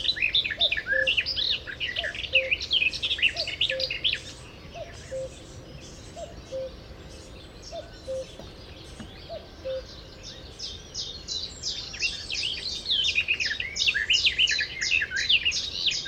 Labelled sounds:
Garden Warbler (Sylvia borin)
- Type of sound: song